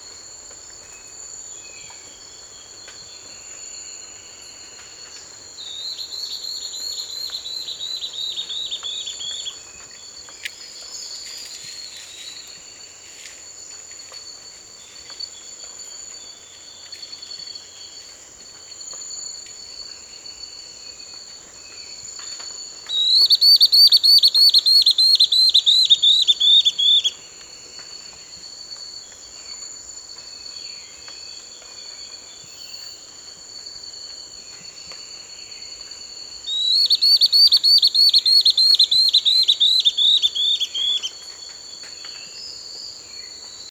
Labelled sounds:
Spotted Antbird (Hylophylax naevioides)
- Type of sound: song